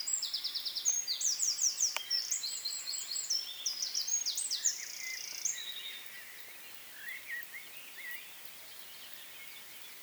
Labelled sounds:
Eurasian Wren (Troglodytes troglodytes)
- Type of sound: song